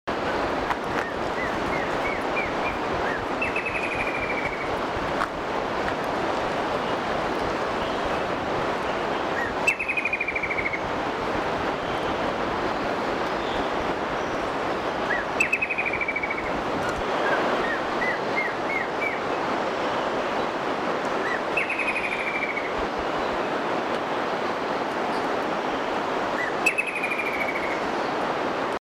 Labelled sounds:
Blackish Antbird (Cercomacroides nigrescens)
- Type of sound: call
- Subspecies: notata
- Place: Satipo road, Junin, Peru
- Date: 2003-06-22